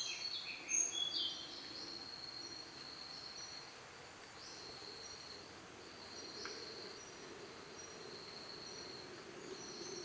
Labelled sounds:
Hainan Blue Flycatcher (Cyornis hainanus)
- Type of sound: song